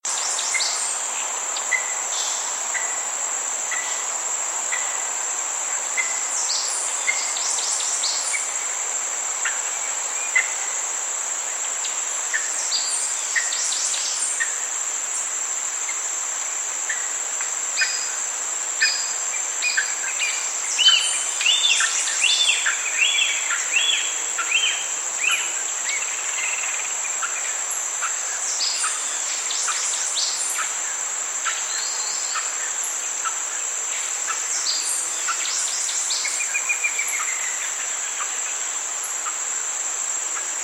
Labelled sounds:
Black-bellied Cuckoo (Piaya melanogaster)
- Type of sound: call
- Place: Roura, Montagne des Chevaux, French Guiana
- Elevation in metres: 110
- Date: 2017-09-12 17:30